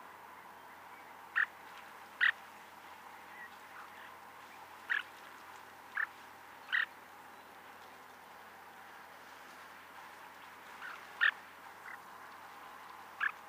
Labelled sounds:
Snowy Plover (Charadrius nivosus)
- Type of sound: call